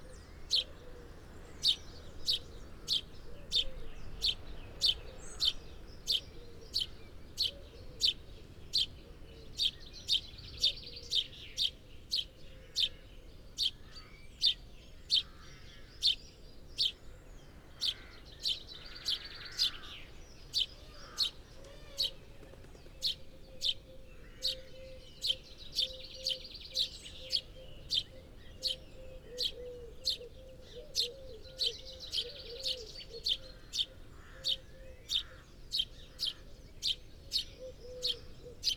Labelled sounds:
Eurasian Tree Sparrow (Passer montanus)
- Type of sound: call